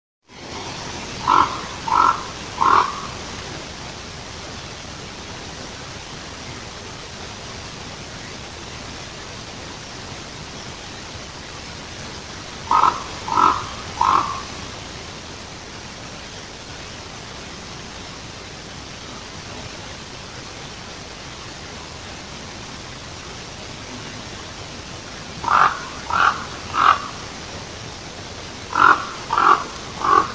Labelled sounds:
Northern Raven (Corvus corax)
- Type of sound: call
- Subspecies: laurencei
- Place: Markov kamak, Strelcha, Pazardzhik Province, Bulgaria
- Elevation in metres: 600
- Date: 2015-09-07 19:22